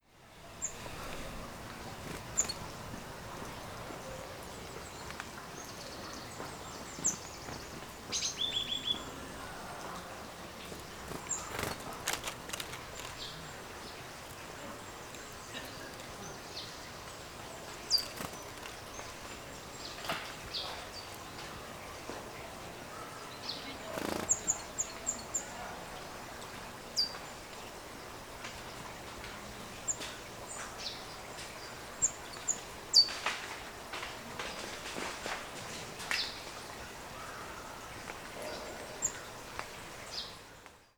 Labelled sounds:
Great Tit (Parus major)
- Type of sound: call
- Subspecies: excelsus
- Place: Centre de Camping, Ain Soltane, Ghardimaou, Gouvernorat de Jendouba, Tunisia
- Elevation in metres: 750
- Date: 2015-11-13 07:40
- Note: Calls of a bird feeding on the ground